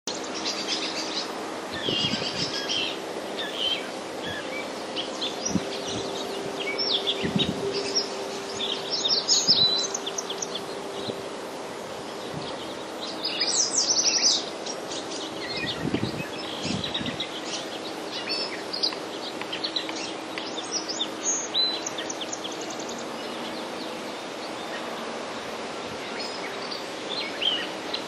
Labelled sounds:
Grey Catbird (Dumetella carolinensis)
- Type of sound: song
- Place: Blenkinsop Lake, Victoria, British Columbia, Canada
- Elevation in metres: 30
- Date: 2011-06-28 11:30
- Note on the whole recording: Song from an out-of-range bird, which had been singing on territory for the previous 3 weeks